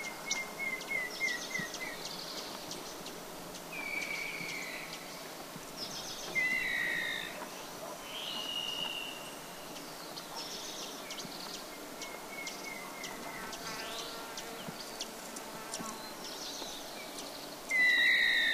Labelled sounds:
Ocellated Quail (Cyrtonyx ocellatus)
- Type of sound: call